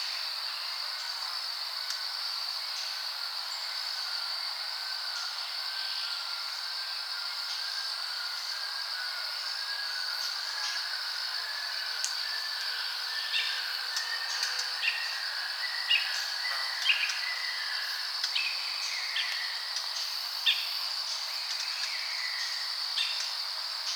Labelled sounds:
Barred Long-tailed Cuckoo (Cercococcyx montanus)
- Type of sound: song
- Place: Vikongwa camp and general area, Ndundulu, Udzungwa Mts, Tanzania
- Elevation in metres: 1385
- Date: 2018-11-02 08:23